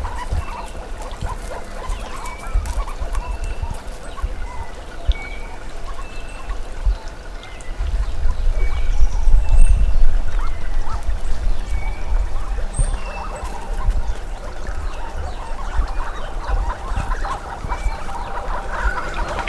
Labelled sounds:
Muscovy Duck (Cairina moschata)
- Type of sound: song